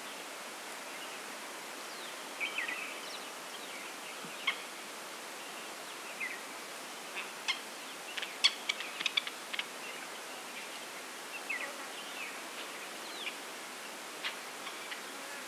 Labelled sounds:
White-tailed Tropicbird (Phaethon lepturus)
- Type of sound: flight call